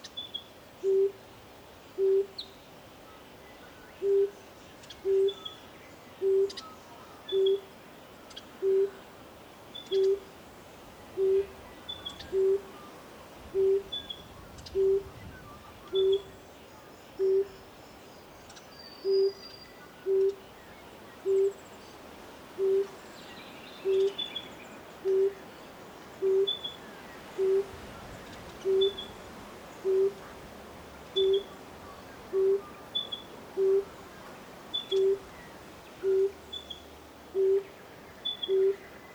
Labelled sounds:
Brush Bronzewing (Phaps elegans)
- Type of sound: song